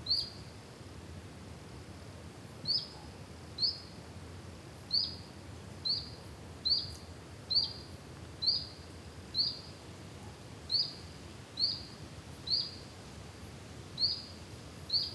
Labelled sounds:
Common Chiffchaff (Phylloscopus collybita)